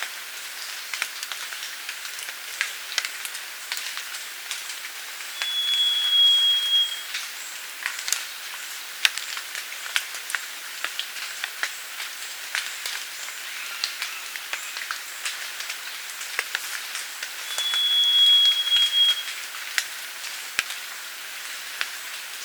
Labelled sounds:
Wattled Ploughbill (Eulacestoma nigropectus)
- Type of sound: call